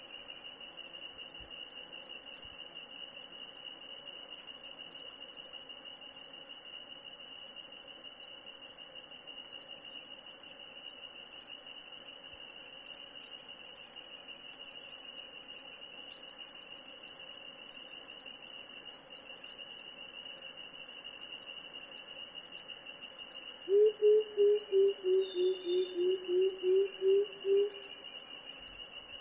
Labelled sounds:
Black-throated Coucal (Centropus leucogaster)
- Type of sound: song